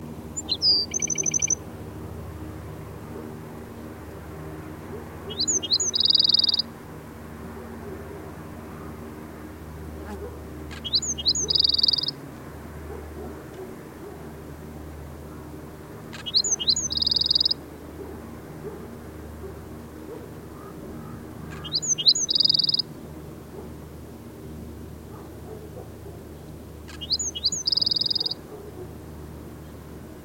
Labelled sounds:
Black-throated Sparrow (Amphispiza bilineata)
- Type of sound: song
- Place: Ft. Tejon Road/Largo Vista Road junction, Los Angeles County, California, United States
- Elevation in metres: 1200
- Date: 2015-05-24 13:04
- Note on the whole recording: Recorded on the north slope of the San Gabriel Mountains in an area with Joshua trees, juniper, creosote, and other desert vegetation. The bird was perched on a bush about 10 meters from me during the recording. Equipment: Olympus LS-10, Sennheiser ME62 microphone, and a Telinga 22 inch dish. Modifications to the file: cropped